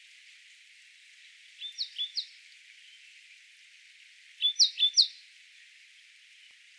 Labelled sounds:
African Pied Wagtail (Motacilla aguimp)
- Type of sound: call
- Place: Arusha, Arusha, Arusha Region, Tanzania
- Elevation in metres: 1500
- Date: 2018-06-15 09:00